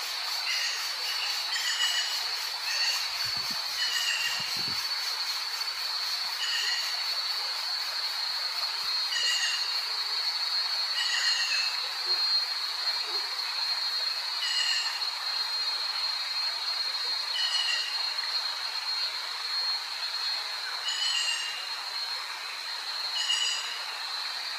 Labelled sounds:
Black-chested Jay (Cyanocorax affinis)
- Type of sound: call